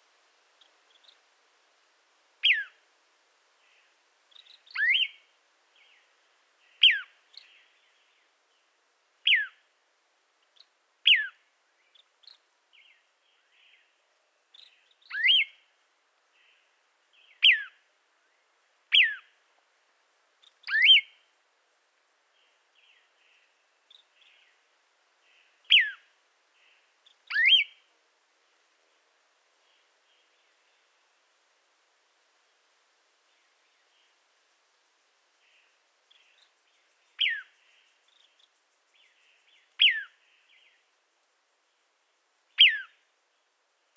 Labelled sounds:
Yungas Manakin (Chiroxiphia boliviana)
- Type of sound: call